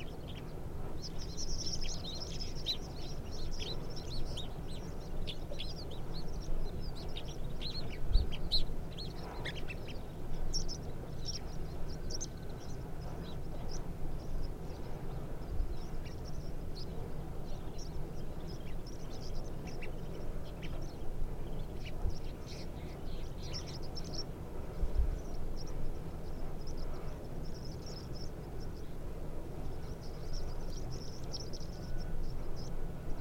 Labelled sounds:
Grey-crowned Rosy Finch (Leucosticte tephrocotis)